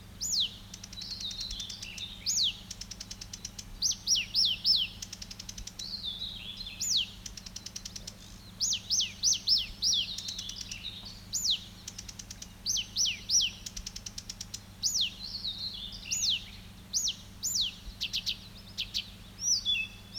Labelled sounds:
Blyth's Reed Warbler (Acrocephalus dumetorum)
- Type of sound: song